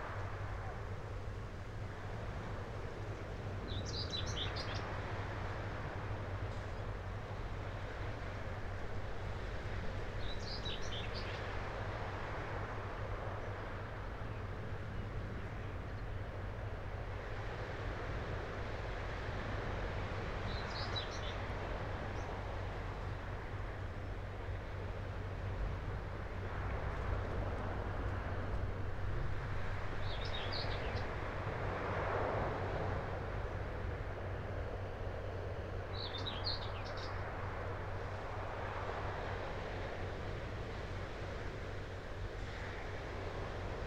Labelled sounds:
Common Whitethroat (Curruca communis)